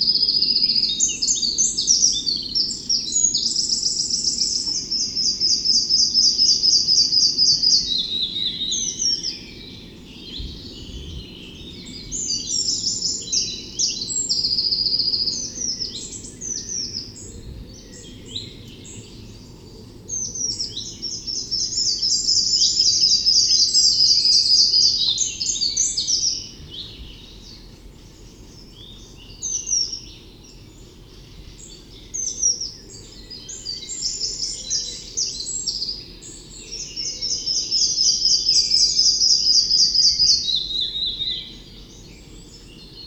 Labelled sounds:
Red-breasted Flycatcher (Ficedula parva)
- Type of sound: song